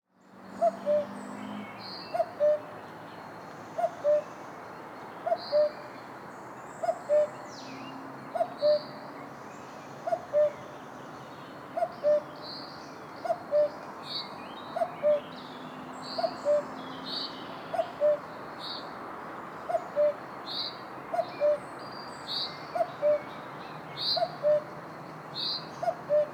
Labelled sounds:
Common Cuckoo (Cuculus canorus)
- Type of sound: song
- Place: Naharkhoran, Gorgan, Golestan Province, Iran
- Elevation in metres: 750
- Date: 2022-04-26 18:00